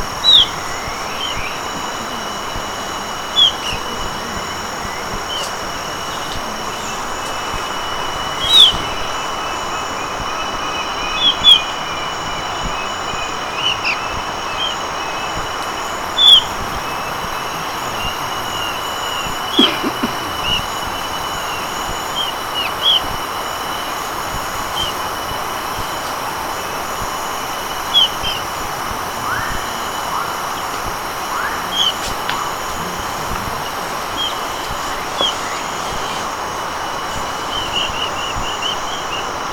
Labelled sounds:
Black-fronted White-eye (Zosterops chrysolaemus)
- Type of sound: song